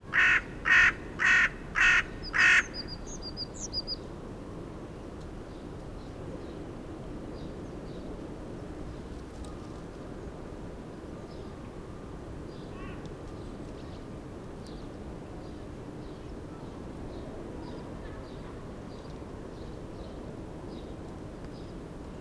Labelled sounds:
Hooded Crow (Corvus cornix)
- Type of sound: call
- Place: Tartu, Tartu City, Tartu maakond, Estonia
- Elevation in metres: 70
- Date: 2023-03-12 07:00